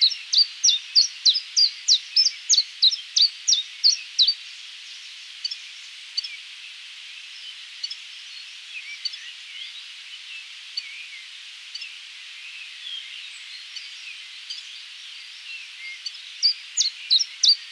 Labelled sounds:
Mountain Chiffchaff (Phylloscopus sindianus)
- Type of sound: song